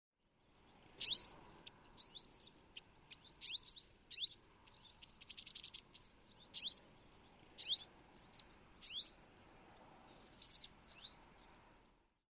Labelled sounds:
Purple Sunbird (Cinnyris asiaticus)
- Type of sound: call
- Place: Al Hubi, Ad Dakhiliyah ‍Governorate, Oman
- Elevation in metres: 380
- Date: 2023-01-30 08:00